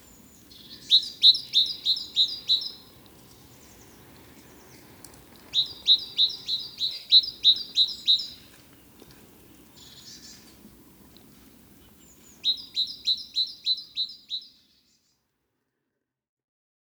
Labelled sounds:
Great Tit (Parus major)
- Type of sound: song